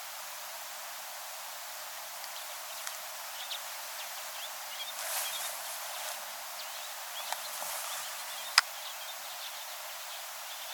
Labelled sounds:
Common Redpoll (Acanthis flammea)
- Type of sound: flight call
- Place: Westenschouwen, Schouwen-Duiveland, Zeeland, Netherlands
- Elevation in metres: 10
- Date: 2023-11-22 12:00
- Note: Recording of a calling migrating flock of about 80 birds, during migration count